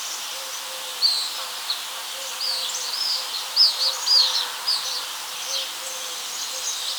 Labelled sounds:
Pallid Swift (Apus pallidus)
- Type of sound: flight call
- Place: Port-Vendres, Pyrénées-Orientales, Occitanie, France
- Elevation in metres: 50
- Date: 2018-05-20 06:30